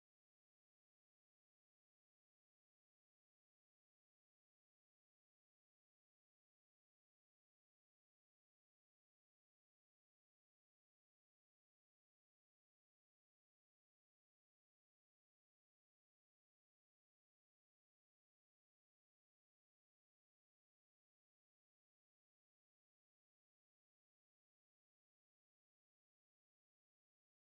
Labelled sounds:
Mourning Wheatear (Oenanthe lugens)
- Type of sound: song